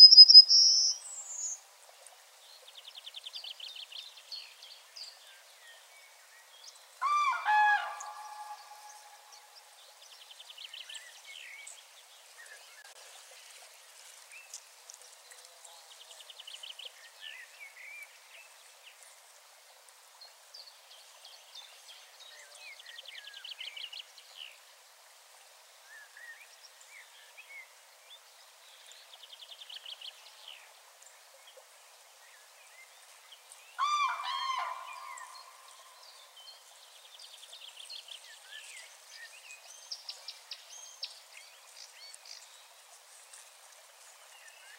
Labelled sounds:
Common Crane (Grus grus)
- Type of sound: call